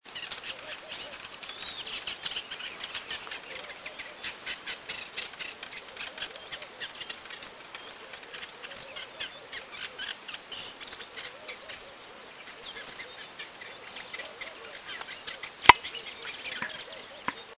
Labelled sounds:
African Reed Warbler (Acrocephalus baeticatus)
- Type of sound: song
- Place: Gashora, S. Rwanda, Rwanda
- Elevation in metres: 1450
- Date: 2010-06-29 13:00